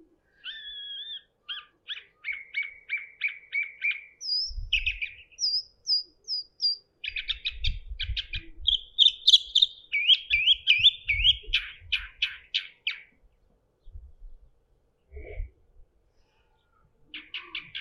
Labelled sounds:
Patagonian Mockingbird (Mimus patagonicus)